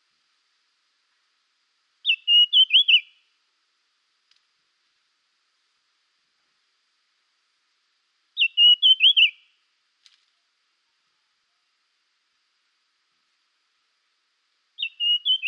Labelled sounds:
Dusky Fulvetta (Schoeniparus brunneus)
- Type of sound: song